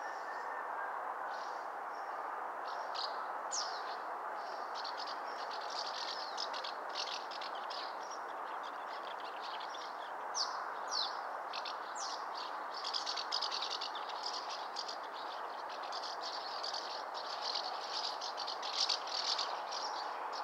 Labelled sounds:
Common House Martin (Delichon urbicum)
- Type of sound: flight call